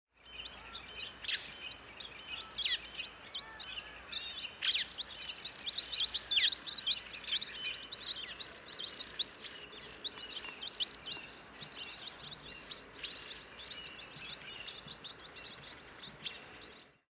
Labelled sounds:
Red-billed Firefinch (Lagonosticta senegala)
- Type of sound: call
- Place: Awash National Park, Ethiopia
- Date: 2015-12-05 6:30